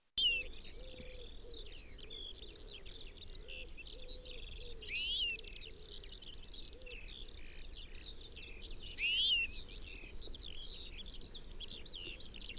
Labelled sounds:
European Goldfinch (Carduelis carduelis)
- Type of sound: call, flight call
- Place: Ryedale District (near Helperthorpe), North Yorkshire, England, United Kingdom
- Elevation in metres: 80
- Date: 2018-06-13 05:56